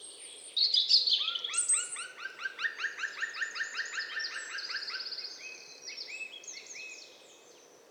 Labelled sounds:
Black Woodpecker (Dryocopus martius)
- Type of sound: song
- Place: Grande-Rivière Château, Jura, Bourgogne-Franche-Comté, France
- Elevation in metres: 1100
- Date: 2021-04-05 07:00